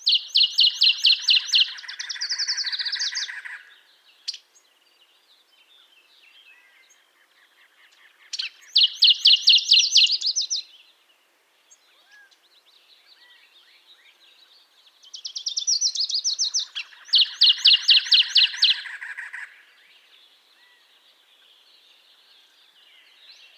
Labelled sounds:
Canyon Towhee (Melozone fusca)
- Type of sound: song